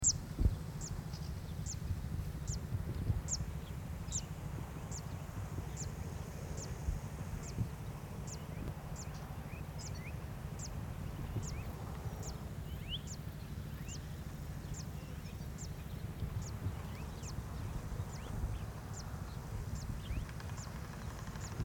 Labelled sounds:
Zitting Cisticola (Cisticola juncidis)
- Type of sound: song
- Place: Campo Charro (near Cabrerizos), Salamanca, Castile and León, Spain
- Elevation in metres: 800
- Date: 2022-07-29 09:00